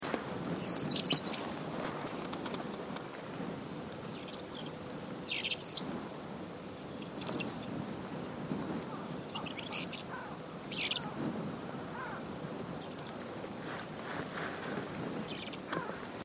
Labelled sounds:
Calandra Lark (Melanocorypha calandra)
- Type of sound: flight call
- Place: Belchite, Spain
- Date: 2012-01-03